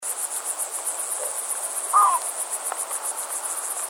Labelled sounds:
Eurasian Bittern (Botaurus stellaris)
- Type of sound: flight call
- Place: Mokrzyca Wielka, Western Pomerania, Poland
- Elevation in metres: 0
- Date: 2021-08-04 21:00
- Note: probably the same individual as yesterday